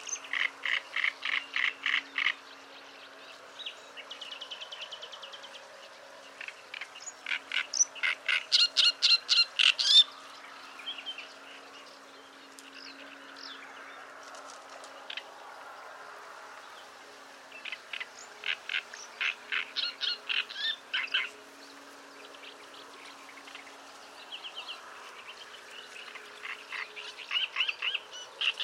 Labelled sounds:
Great Reed Warbler (Acrocephalus arundinaceus)
- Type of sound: song